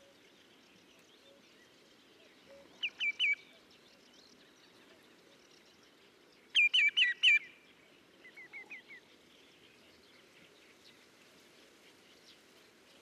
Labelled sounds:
Common Greenshank (Tringa nebularia)
- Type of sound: call